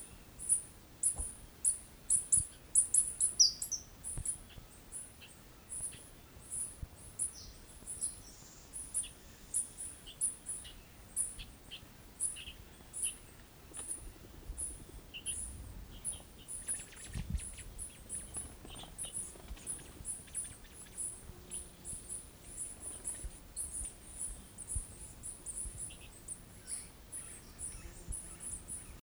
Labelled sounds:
Dusky Bush Tanager (Chlorospingus semifuscus)
- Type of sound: song